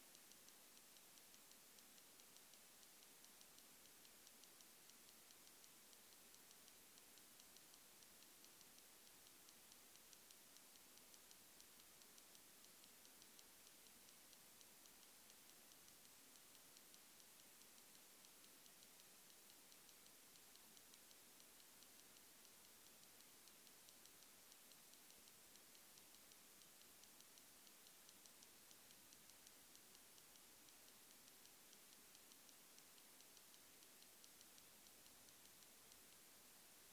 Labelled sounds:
Yellow Rail (Coturnicops noveboracensis)
- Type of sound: song